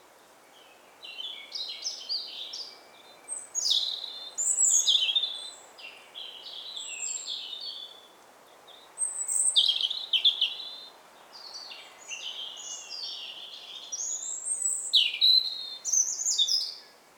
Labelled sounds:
European Robin (Erithacus rubecula)